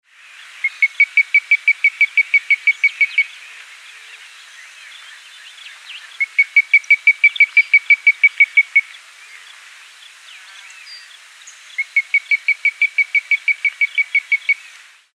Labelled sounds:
Olive-crowned Crescentchest (Melanopareia maximiliani)
- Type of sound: song
- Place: Joaquin V Gonzalez-Salta, Argentina
- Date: 2002-10-26